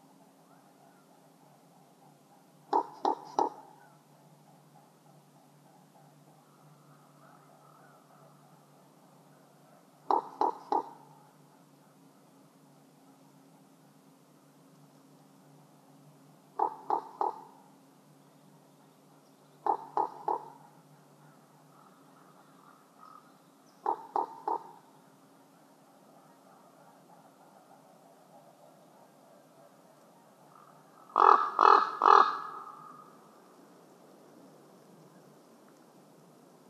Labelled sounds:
Northern Raven (Corvus corax)
- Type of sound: call